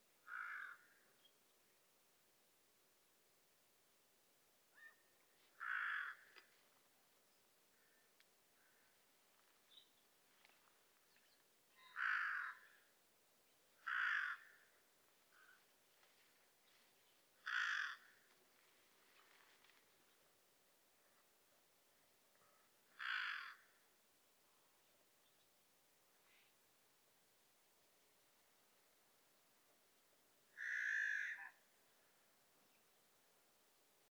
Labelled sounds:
Rook (Corvus frugilegus)
- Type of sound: call